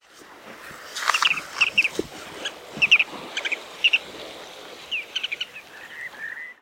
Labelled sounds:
Ruddy Turnstone (Arenaria interpres)
- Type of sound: flight call
- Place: St. Paul Island, Alaska, United States
- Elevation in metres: 0
- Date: 2012-07-07 19:15